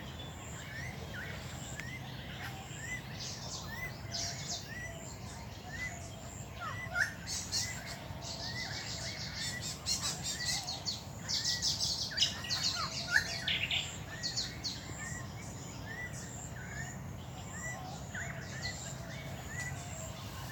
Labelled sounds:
Helmeted Friarbird (Philemon buceroides)
- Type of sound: begging call